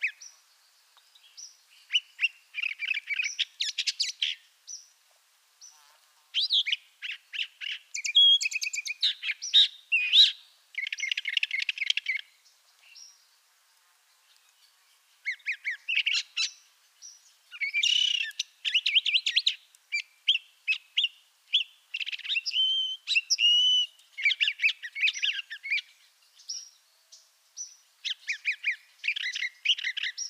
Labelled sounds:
Crissal Thrasher (Toxostoma crissale)